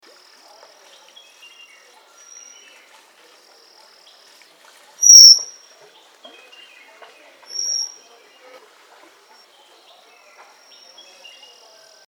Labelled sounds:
Malabar Whistling Thrush (Myophonus horsfieldii)
- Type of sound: call
- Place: Thattekad Bird Sanctuary--Urulanthanni, Idukki County, Kerala, India
- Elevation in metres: 60
- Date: 2016-02-03 06:23